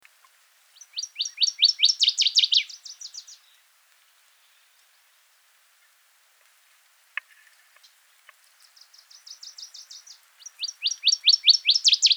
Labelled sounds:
Northern Waterthrush (Parkesia noveboracensis)
- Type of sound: song
- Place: Nome-Kougarok Road, Nome, Alaska, United States
- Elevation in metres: 100
- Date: 2015-06-01 16:43
- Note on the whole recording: Approx location only. Singing from tree tops in marshy area